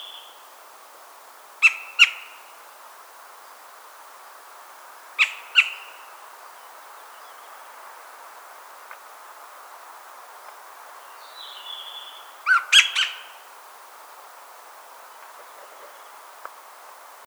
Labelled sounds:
Siberian Jay (Perisoreus infaustus)
- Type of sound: call